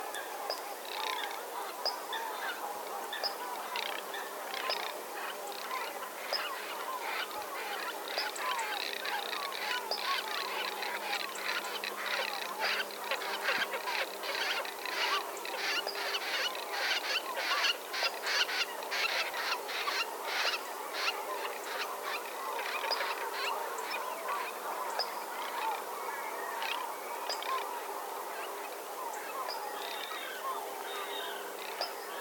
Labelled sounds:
Garganey (Spatula querquedula)
- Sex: male
- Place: Chablais de Cudrefin, VD, Switzerland
- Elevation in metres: 420
- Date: 2021-03-25 19:00